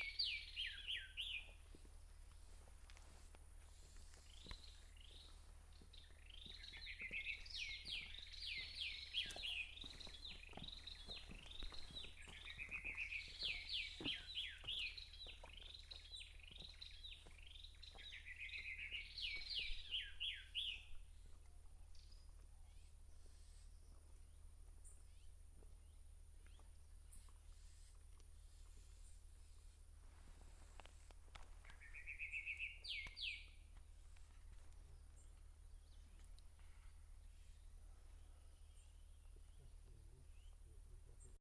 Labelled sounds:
Grey-capped Warbler (Eminia lepida)
- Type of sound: song